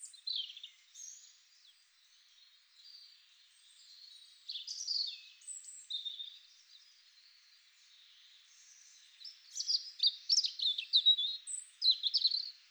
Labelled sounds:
European Robin (Erithacus rubecula)